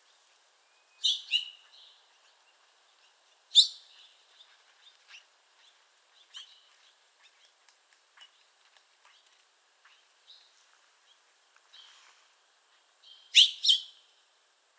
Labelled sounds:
Mexican Jay (Aphelocoma wollweberi)
- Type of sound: call